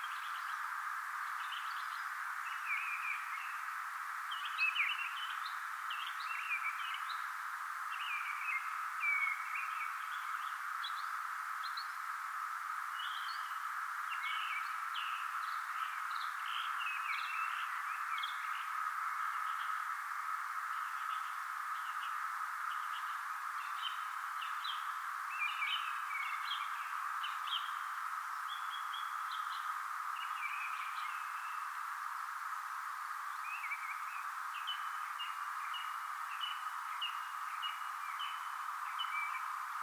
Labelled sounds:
Song Thrush (Turdus philomelos)
- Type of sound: song